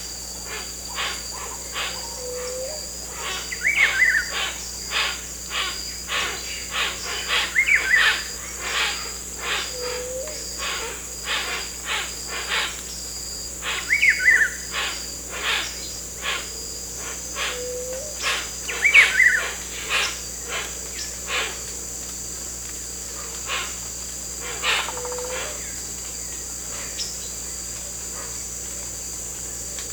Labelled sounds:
Rufous-browed Peppershrike (Cyclarhis gujanensis)
- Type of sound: song